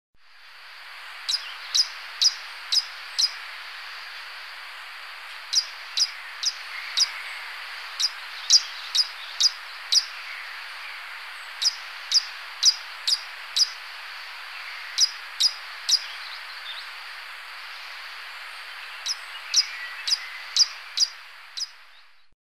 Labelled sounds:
Brown Violetear (Colibri delphinae)
- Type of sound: song
- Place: Pichincha: Mindo area, Ecuador
- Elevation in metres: 1400